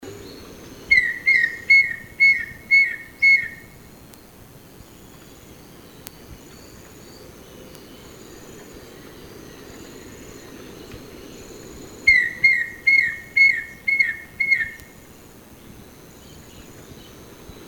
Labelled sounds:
White-shouldered Antbird (Percnostola melanoceps)
- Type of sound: song, call
- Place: Napo: 1 km S Puerto Napo, Ecuador
- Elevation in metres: 443
- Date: 1991-12-15